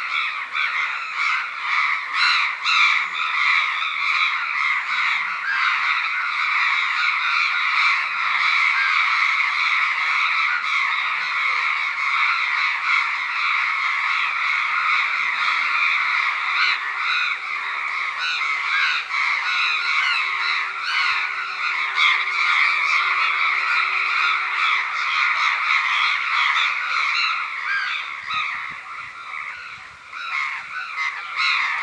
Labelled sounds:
House Crow (Corvus splendens)
- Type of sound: call